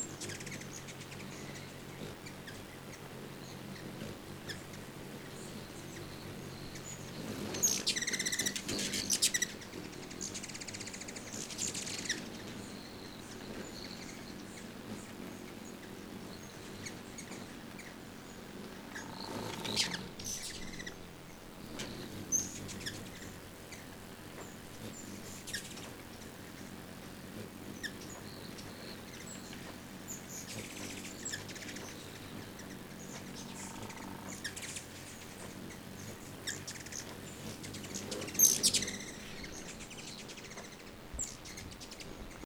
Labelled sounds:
Black-chinned Hummingbird (Archilochus alexandri)
- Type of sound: call